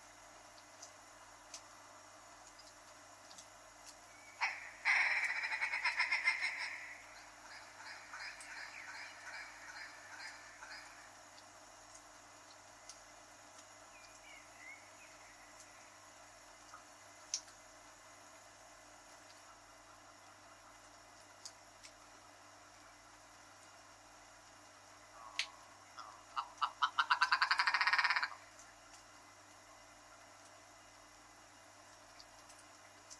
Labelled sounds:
Willow Ptarmigan (Lagopus lagopus)